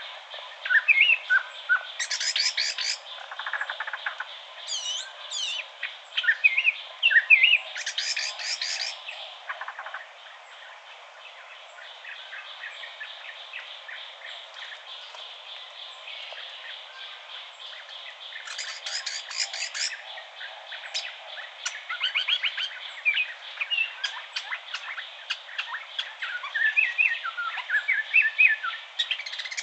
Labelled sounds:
Rüppell's Robin-Chat (Cossypha semirufa)
- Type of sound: song